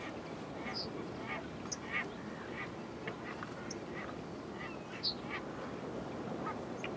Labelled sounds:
Yellowhammer (Emberiza citrinella)
- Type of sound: flight call
- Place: Willemstad, Moerdijk, Noord-Brabant, Netherlands
- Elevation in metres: 0
- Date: 2024-04-22 08:27